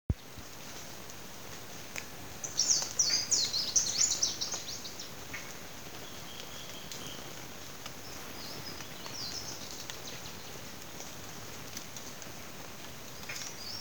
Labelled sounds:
Louisiana Waterthrush (Parkesia motacilla)
- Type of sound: song
- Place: El Bight, Guanaja, Bay Islands, Honduras
- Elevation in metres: 30
- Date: 2017-01-28 06:30
- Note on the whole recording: Two individuals observed singing. They were both on a bridge flying off and returning to sing wih the other bird. I've only heard them singing in very rare occasions